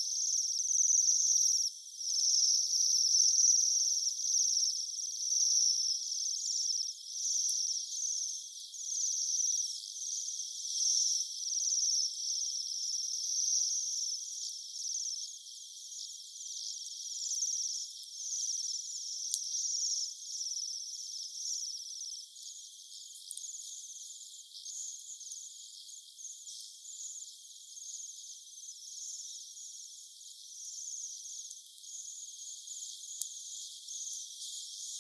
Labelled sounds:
Bohemian Waxwing (Bombycilla garrulus)
- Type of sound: song